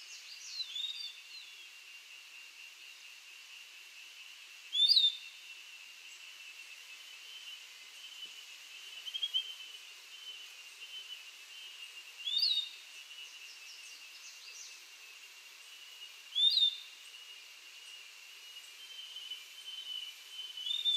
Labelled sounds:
Piratic Flycatcher (Legatus leucophaius)